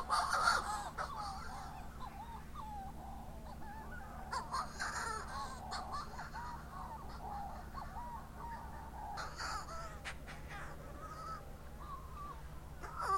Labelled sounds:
Manx Shearwater (Puffinus puffinus)
- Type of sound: call